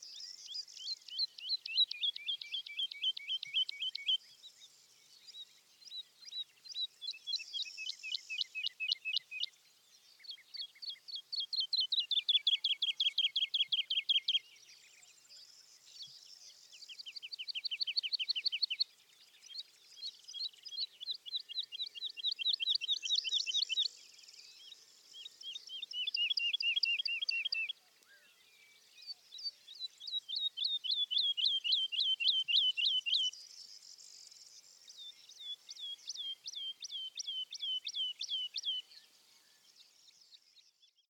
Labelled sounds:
Woodlark (Lullula arborea)
- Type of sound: song